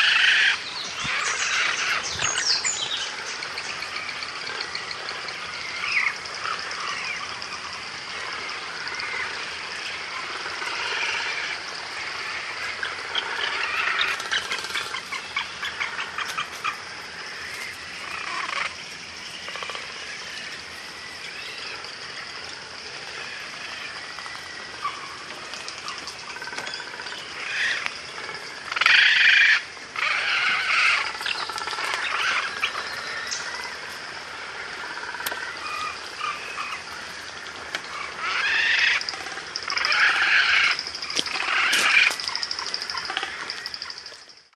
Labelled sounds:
Magnificent Frigatebird (Fregata magnificens)